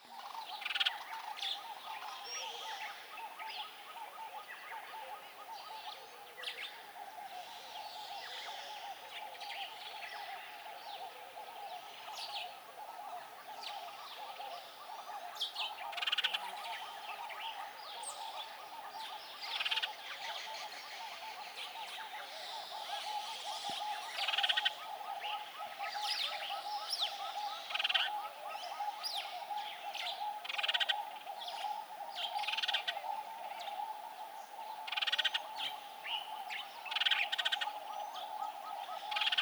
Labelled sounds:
Northern Grey-headed Sparrow (Passer griseus)
- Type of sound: alarm call, call
- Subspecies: griseus
- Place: Samba Dia, Fatick, Senegal
- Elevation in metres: 10
- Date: 2019-05-04 07:00